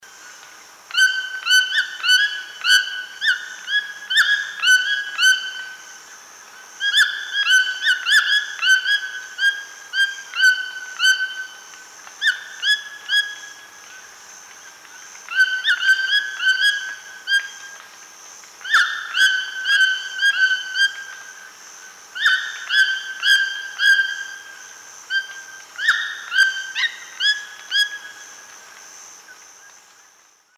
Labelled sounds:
White-throated Toucan (Ramphastos tucanus)
- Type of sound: Song
- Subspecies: tucanus
- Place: Manaus. INPA tower on ZF-2, Brazil
- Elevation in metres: 100
- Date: 2001-07-07 08:00
- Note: Terra firme forest. Natural song of bird 100m away